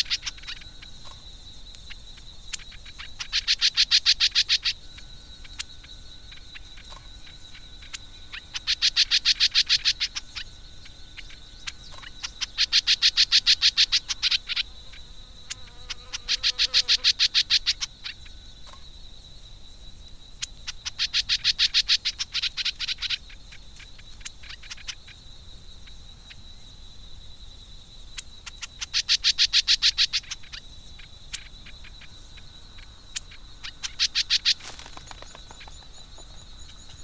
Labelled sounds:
Lesser Grass Finch (Emberizoides ypiranganus)